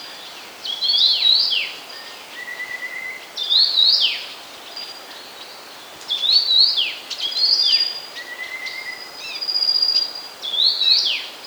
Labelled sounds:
Taiwan Yuhina (Yuhina brunneiceps)
- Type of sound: song
- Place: Xitou Education Area, Lugu Township, Nantou County, Taiwan Province, Taiwan
- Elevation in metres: 1100
- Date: 1984-07-15 06:40